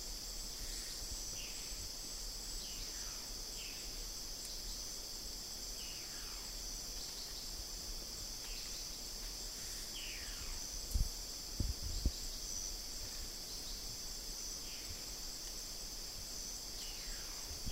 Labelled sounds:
Reddish-winged Bare-eye (Phlegopsis erythroptera)